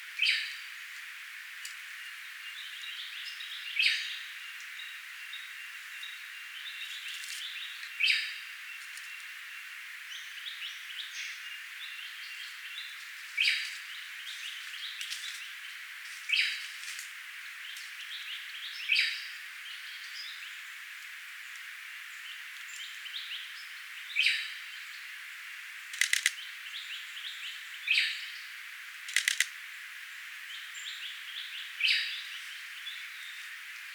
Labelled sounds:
Common Square-tailed Drongo (Dicrurus ludwigii)
- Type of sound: call
- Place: Funo camp, Chita Forest, southern Udzungwa Scarp, Tanzania
- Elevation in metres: 896
- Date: 2019-07-06 08:21